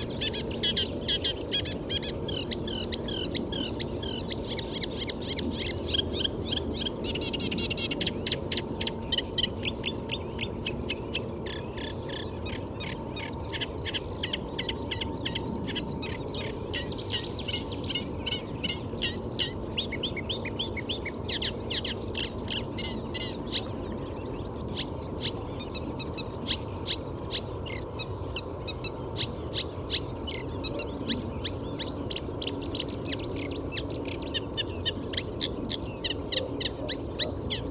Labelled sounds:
African Reed Warbler (Acrocephalus baeticatus)
- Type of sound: song